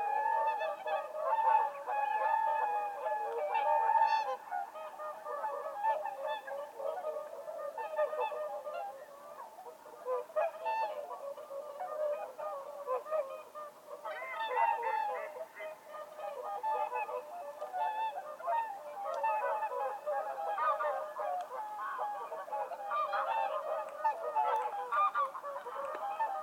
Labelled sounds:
Whooper Swan (Cygnus cygnus)